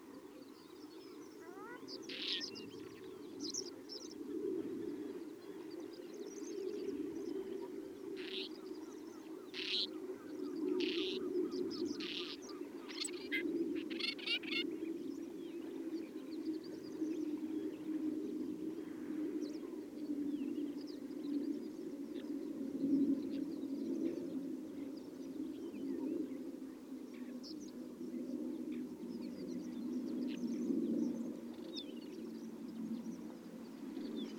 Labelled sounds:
Isabelline Wheatear (Oenanthe isabellina)
- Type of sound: song